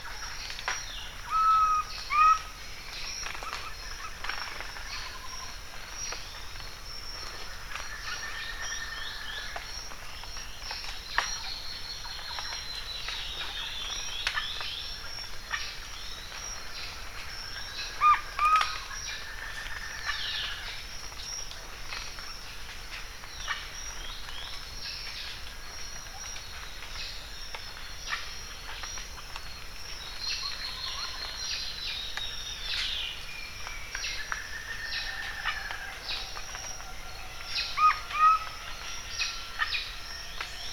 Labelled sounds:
Large-headed Flatbill (Ramphotrigon megacephalum)
- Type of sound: song?
- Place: Rio Cristalino Jungle Lodge, Mato Grosso, Brazil
- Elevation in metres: 200
- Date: 2005-07-22 07:30
- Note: ID certainty 100%. (Archiv. tape 372 side B track 45 seq. B)